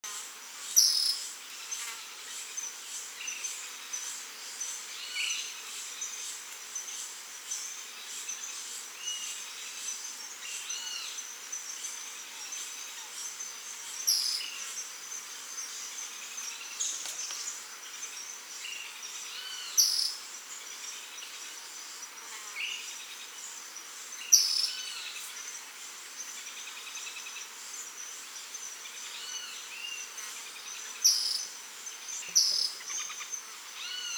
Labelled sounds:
Common Tody-Flycatcher (Todirostrum cinereum)
- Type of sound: song
- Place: Pirapora, MG. Córrego dos Ovos, Brazil
- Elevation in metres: 500
- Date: 2002-02-11 11:01